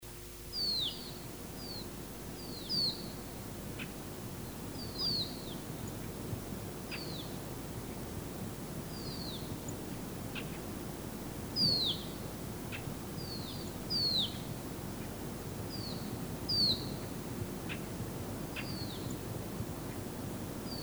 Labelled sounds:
Greyish Baywing (Agelaioides badius)
- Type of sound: call
- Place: 10 km sw. Aiquile (Cochabamba), Bolivia
- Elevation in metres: 2350
- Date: 1987-04-19
- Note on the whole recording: Ref. tape 4B 155-164